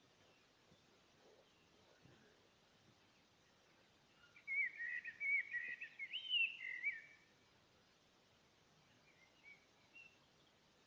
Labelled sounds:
Common Blackbird (Turdus merula)
- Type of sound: song